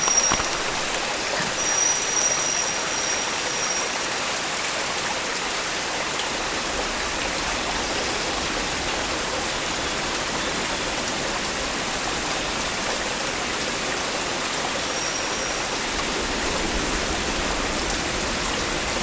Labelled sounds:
White-crowned Forktail (Enicurus leschenaulti)
- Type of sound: call
- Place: Meru Betiri National Park Java, Indonesia
- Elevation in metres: 15
- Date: 2017-09-09 06:30